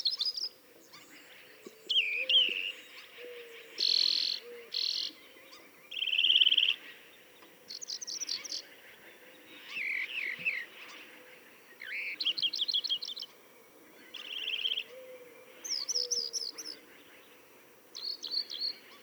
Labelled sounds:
Rock Wren (Salpinctes obsoletus)
- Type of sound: song